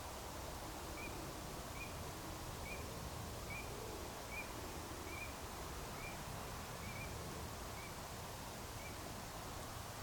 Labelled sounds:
Eurasian Teal (Anas crecca)
- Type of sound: nocturnal flight call
- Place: Arrondissement de Poitiers (near Liniers), Vienne, Nouvelle-Aquitaine, France
- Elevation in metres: 130
- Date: 2022-04-02 22:00